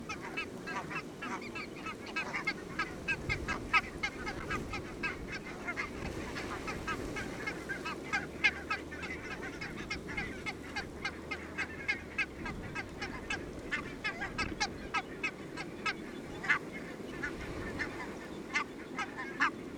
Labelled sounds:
Barnacle Goose (Branta leucopsis)
- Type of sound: call
- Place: Ouddorp, Goeree-Overflakkee, Zuid-Holland, Netherlands
- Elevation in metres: 0
- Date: 2020-03-01 14:00